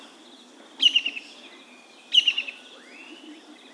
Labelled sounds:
Brown-hooded Kingfisher (Halcyon albiventris)
- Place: Leganga, Meru, Arusha Region, Tanzania
- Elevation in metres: 1200
- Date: 2023-04-24 09:30